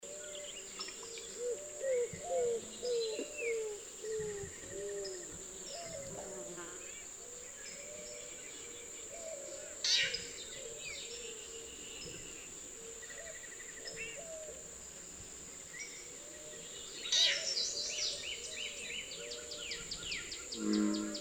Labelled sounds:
Greater Roadrunner (Geococcyx californianus)
- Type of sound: song
- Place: San Bernardino National Wildlife Refuge, Cochise County, Arizona, United States
- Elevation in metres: 1100
- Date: 2014-08-04 07:31